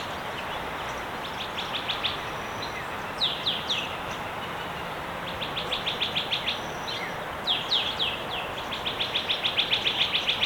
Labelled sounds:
Northern Cardinal (Cardinalis cardinalis)
- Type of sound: call
- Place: Glendale, Milwaukee County, Wisconsin, United States
- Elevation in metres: 200
- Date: 2022-03-16 09:30